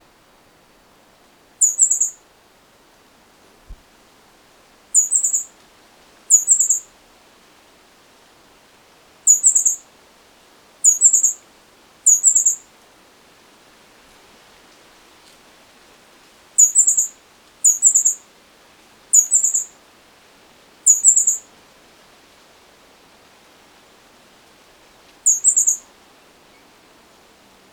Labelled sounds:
White-chinned Sapphire (Chlorestes cyanus)
- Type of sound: song
- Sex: male
- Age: adult
- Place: Fazenda Família Pinto, Praia de Boracéia, Bertioga, São Paulo, Brazil
- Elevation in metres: 10
- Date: 2020-01-20 12:00